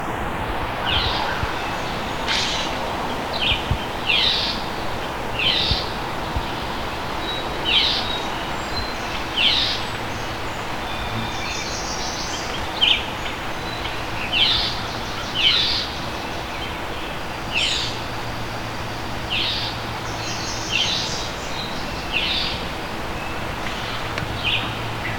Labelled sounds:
Red-eyed Vireo (Vireo olivaceus)
- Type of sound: call
- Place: Michigan, Waterloo SRA, United States
- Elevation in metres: 280
- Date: 2007-07-06
- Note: Some song fragments interspersed